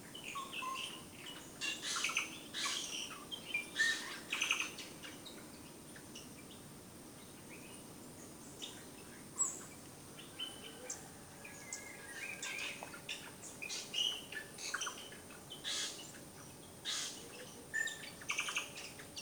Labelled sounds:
Hair-crested Drongo (Dicrurus hottentottus)
- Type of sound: song